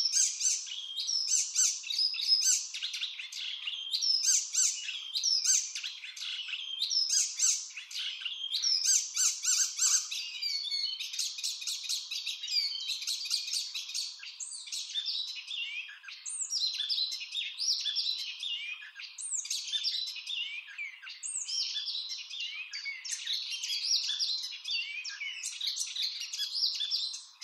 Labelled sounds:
Icterine Warbler (Hippolais icterina)
- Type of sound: song